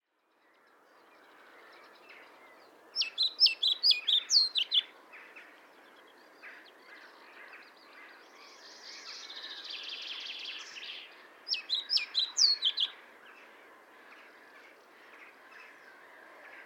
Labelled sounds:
European Pied Flycatcher (Ficedula hypoleuca)
- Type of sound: song
- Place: Huddinge, Huddinge Municipality, Stockholms län, Sweden
- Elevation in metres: 40
- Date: 2022-05-17 20:30